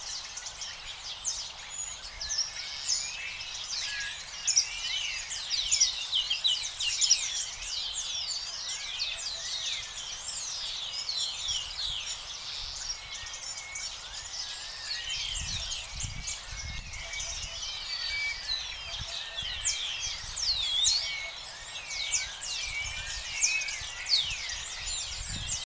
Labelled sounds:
Spotless Starling (Sturnus unicolor)